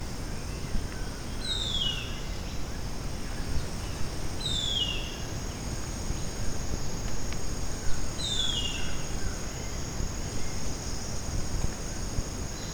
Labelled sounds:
Black-faced Hawk (Leucopternis melanops)
- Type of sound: song
- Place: Los Amigos research station, Peru
- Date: 2009-07-22
- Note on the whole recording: track T2186. Certainty: 95%. Bird not seen but sounds like melanops, which has been caught and photographed at this site, far from its normal range north of Amazon